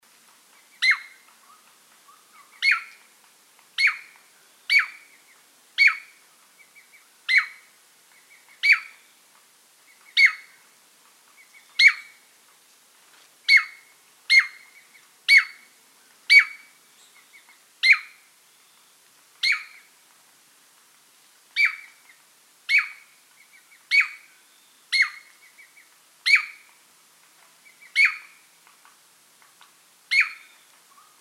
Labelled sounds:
Blue Manakin (Chiroxiphia caudata)
- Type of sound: call
- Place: Córrego do Engano, Miracatu, São Paulo, Brazil
- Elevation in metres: 650
- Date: 2019-06-28 15:25
- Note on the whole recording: DCB 762-1